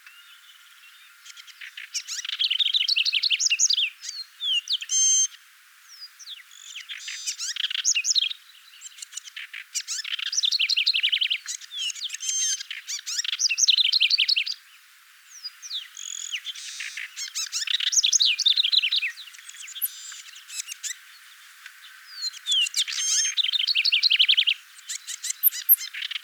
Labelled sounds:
House Wren (Troglodytes aedon)